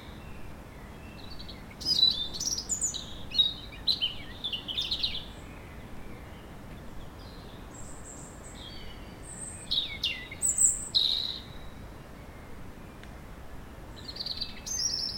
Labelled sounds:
European Robin (Erithacus rubecula)
- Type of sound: song